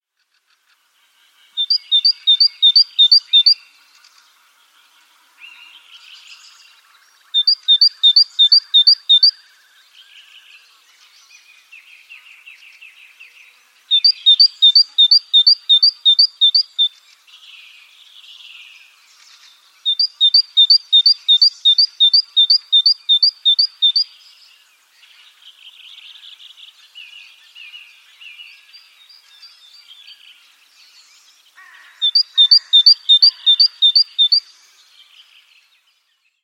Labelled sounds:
Great Tit (Parus major)
- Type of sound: song
- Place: Vega, Nordland, Norway
- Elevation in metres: 20
- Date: 2017-05-04 08:00